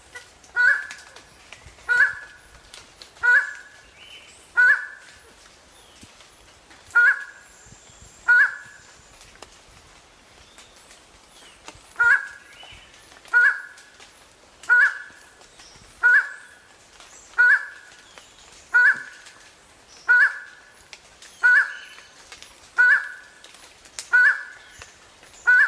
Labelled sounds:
Highland Tinamou (Nothocercus bonapartei)
- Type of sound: song